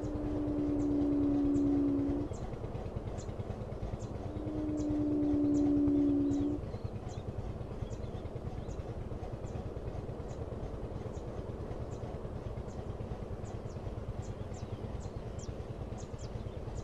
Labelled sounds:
Common Buttonquail (Turnix sylvaticus)
- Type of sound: song